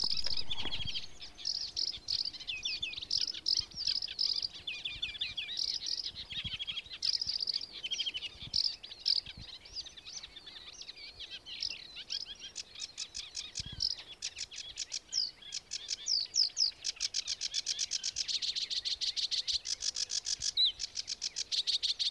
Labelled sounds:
Sedge Warbler (Acrocephalus schoenobaenus)
- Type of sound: song
- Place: Gedser, Kroghage, Denmark
- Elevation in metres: 2
- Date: 2010-06-06 07:18